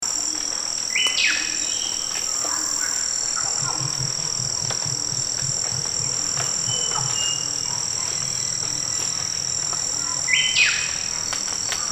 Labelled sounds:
Black-sided Robin (Poecilodryas hypoleuca)
- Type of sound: song
- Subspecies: hermani
- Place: Nimbokrang, Papua, Indonesia
- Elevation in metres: 70
- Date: 2013-07-28 07:42